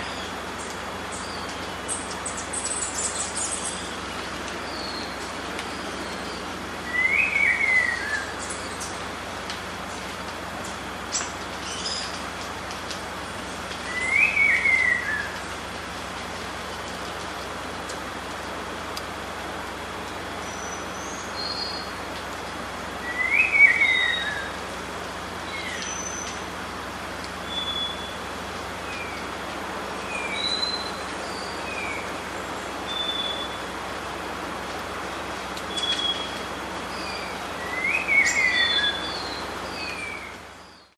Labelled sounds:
Slate-colored Grosbeak (Saltator grossus)
- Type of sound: song